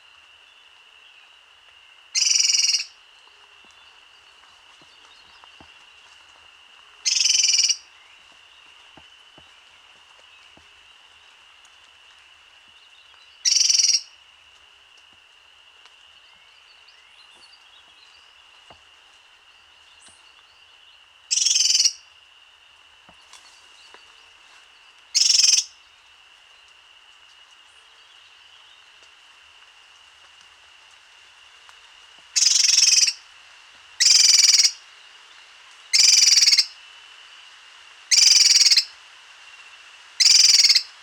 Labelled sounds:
Brown-rumped Tapaculo (Scytalopus latebricola)
- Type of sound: call